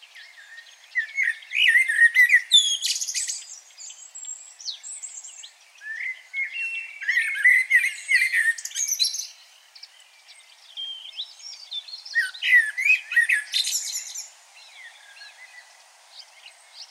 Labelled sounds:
Common Blackbird (Turdus merula)
- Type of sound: song